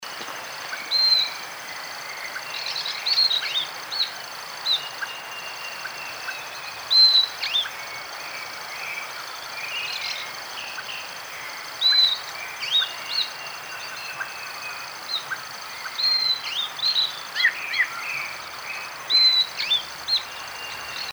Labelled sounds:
Southern Beardless Tyrannulet (Camptostoma obsoletum)
- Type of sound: call
- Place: Casca d'Anta, Parque Nacional da Serra da Canastra, Minas Gerais, Brazil
- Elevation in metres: 850
- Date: 1998-10-21 08:57
- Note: light woodland